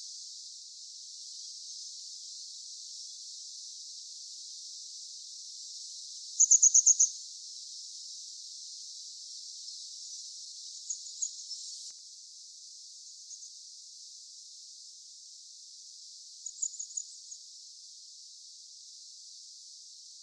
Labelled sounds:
Grey Wagtail (Motacilla cinerea)
- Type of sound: song